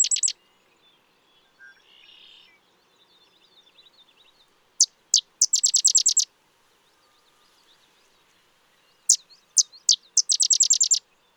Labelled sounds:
Sedge Wren (Cistothorus stellaris)